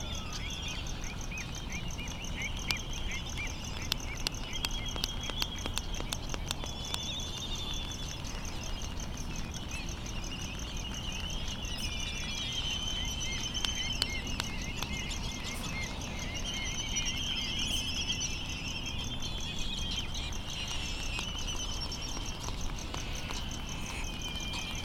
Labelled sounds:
Laysan Albatross (Phoebastria immutabilis)